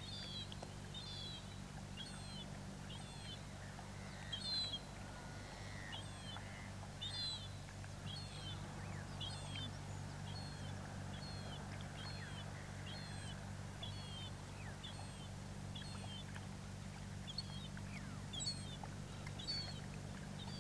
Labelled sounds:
European Herring Gull (Larus argentatus)